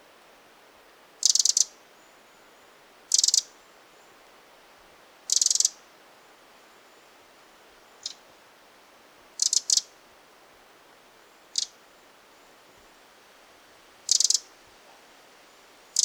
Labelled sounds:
Eurasian Wren (Troglodytes troglodytes)